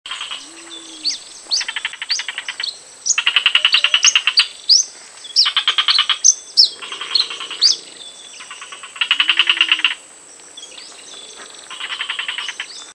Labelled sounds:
Brown-throated Sunbird (Anthreptes malacensis)
- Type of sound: call
- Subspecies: malacensis
- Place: Siberut Utara, Kabupaten Kepulauan Mentawai, Sumatera Barat, Indonesia
- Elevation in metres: 20
- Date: 2018-07-02 17:30
- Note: Other noises are frogs